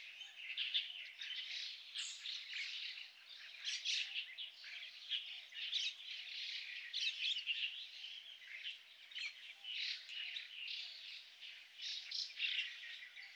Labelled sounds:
White-cheeked Starling (Spodiopsar cineraceus)
- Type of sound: call